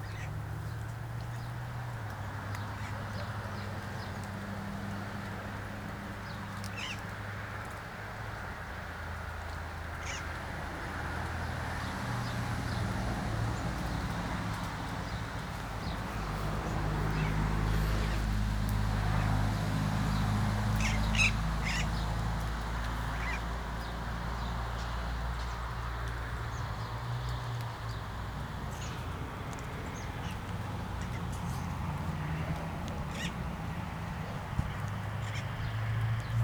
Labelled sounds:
Slender-billed Parakeet (Enicognathus leptorhynchus)